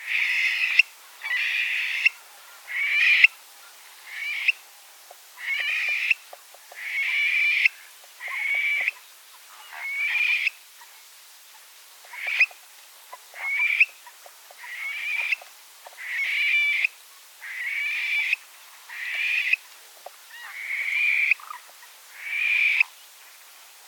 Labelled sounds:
Eurasian Stone-curlew (Burhinus oedicnemus)
- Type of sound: alarm call, call
- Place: Lansargues, Hérault, Occitanie, France
- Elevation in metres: 0
- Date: 2017-04-18 20:30